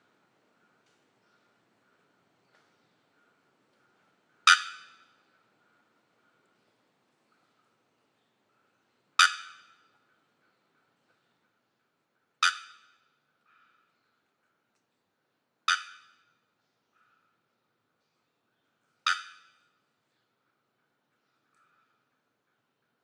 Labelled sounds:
Bearded Bellbird (Procnias averano)
- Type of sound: song